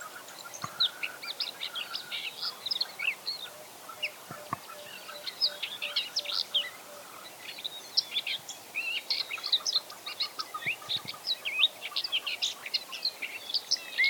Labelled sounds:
Marsh Warbler (Acrocephalus palustris)
- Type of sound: song
- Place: City of Matlosana (near Klerksdorp), Southern DC, North West, South Africa
- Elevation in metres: 1400
- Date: 2021-03-02 08:00
- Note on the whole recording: Calling from dense weeds alongside road